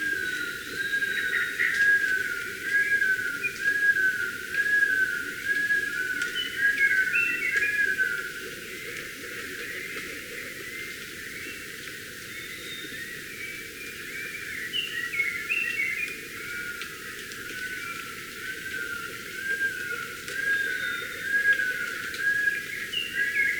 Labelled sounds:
Barred Long-tailed Cuckoo (Cercococcyx montanus)
- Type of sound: song